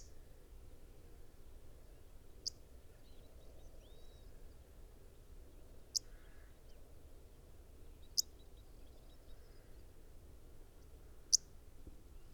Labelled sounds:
Corn Bunting (Emberiza calandra)